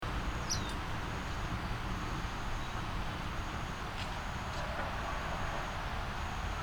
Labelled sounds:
Black Phoebe (Sayornis nigricans)
- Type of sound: call
- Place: La Granja minecamp, Chotas, Cajamarca, Peru
- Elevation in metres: 2000
- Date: 2008-08-03 15:30
- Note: a single call of an otherwise silent bird